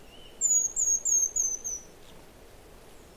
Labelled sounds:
Pin-tailed Manakin (Ilicura militaris)
- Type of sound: song
- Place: Trilha do Jacu, Santa Rita, Teresópolis, Brazil
- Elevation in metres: 850
- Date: 2017-09-17 09:30